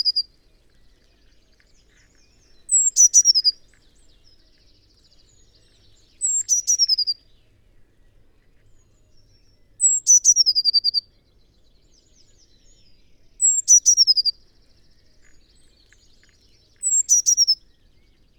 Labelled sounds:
Eurasian Blue Tit (Cyanistes caeruleus)
- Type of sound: call
- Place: Ryedale District (near Helperthorpe), North Yorkshire, England, United Kingdom
- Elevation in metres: 80
- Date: 2017-05-04 05:05